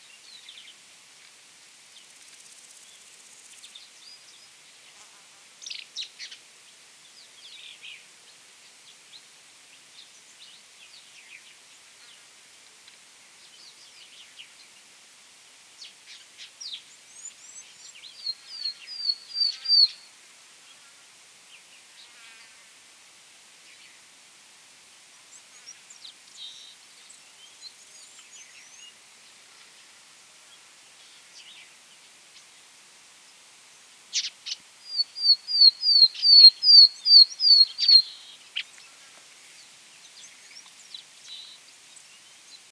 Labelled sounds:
Kalahari Scrub Robin (Cercotrichas paena)
- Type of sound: song